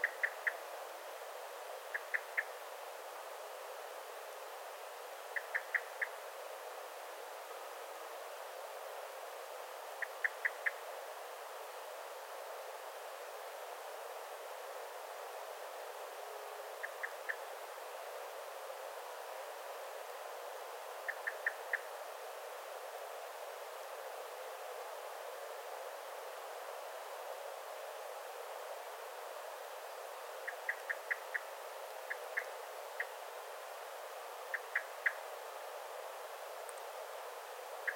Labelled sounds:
Common Blackbird (Turdus merula)